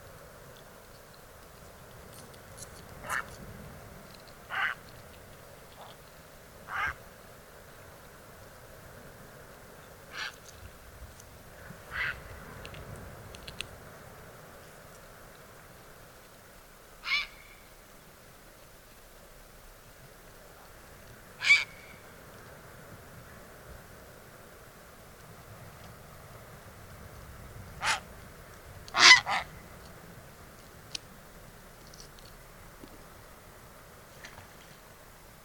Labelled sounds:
Grey Heron (Ardea cinerea)
- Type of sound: nocturnal flight call
- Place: Derrynafinnia, County Cork, Ireland
- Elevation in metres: 0
- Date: 2021-06-30 00:00